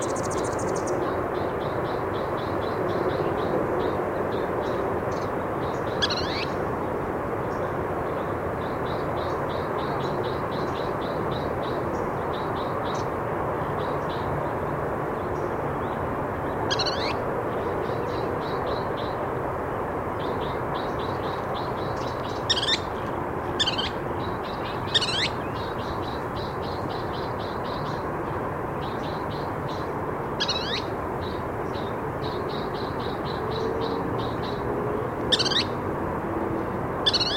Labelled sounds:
Thick-billed Kingbird (Tyrannus crassirostris)
- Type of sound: call